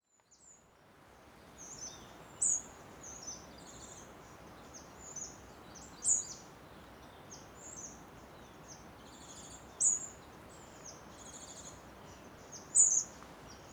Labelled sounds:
Black-browed Bushtit (Aegithalos bonvaloti)
- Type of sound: call
- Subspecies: bonvaloti
- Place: Wu Wei Temple, Dali, Yunnan, China
- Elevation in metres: 2300
- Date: 2023-07-15 12:22